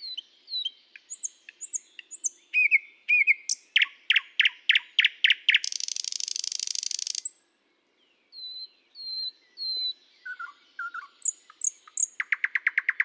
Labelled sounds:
Thrush Nightingale (Luscinia luscinia)
- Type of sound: song